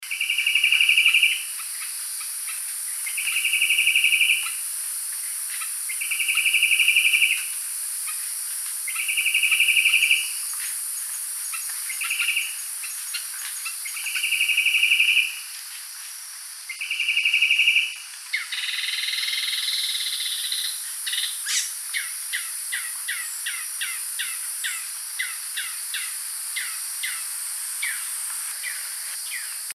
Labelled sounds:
Rufous-fronted Tailorbird (Orthotomus frontalis)
- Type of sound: song
- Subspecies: frontalis
- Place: Near waterfall trail, Samar National Park, Eastern Visayas, Philippines
- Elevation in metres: 190
- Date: 2020-02-21 10:33